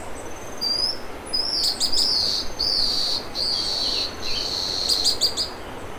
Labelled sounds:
Scaled Antbird (Drymophila squamata)
- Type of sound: song
- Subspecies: stictocorypha
- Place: Fazenda Angelim, Ubatuba SP, Brazil
- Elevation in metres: 60
- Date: 2017-02-10 12:00